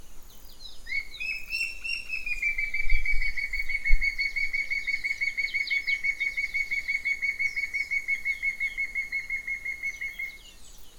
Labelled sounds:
Great Black Hawk (Buteogallus urubitinga)
- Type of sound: call
- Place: Botucatu, São Paulo, Brazil
- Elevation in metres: 850
- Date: 2018-12-16 09:00